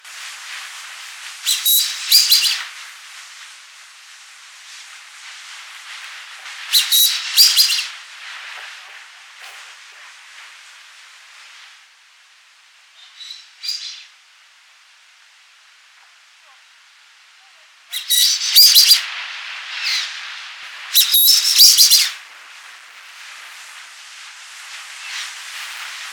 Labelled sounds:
Black-bellied Whistling Duck (Dendrocygna autumnalis)
- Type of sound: song
- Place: Saint-Martin-de-Crau, Bouches-du-Rhône, Provence-Alpes-Côte d'Azur, France
- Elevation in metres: 20
- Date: 2017-04-29 14:00